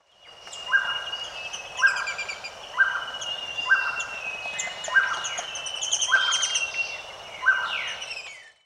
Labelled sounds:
Rusty-cheeked Scimitar Babbler (Erythrogenys erythrogenys)
- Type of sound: song
- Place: Doi Pha Hom Pok National Park, Fang, Chiang Mai, Thailand
- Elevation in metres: 1700
- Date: 2016-03-03 17:00